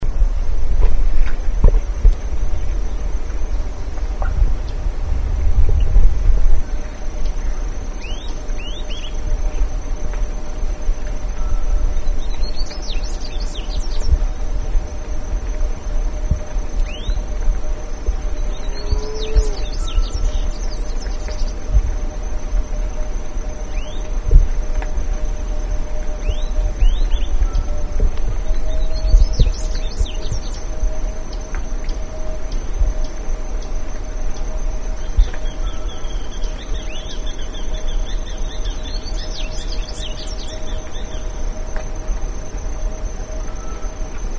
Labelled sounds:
Long-tailed Tyrant (Colonia colonus)
- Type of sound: song
- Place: FARALLON DE MEDINA, Colombia
- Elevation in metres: 1700
- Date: 2009-09-15 08:00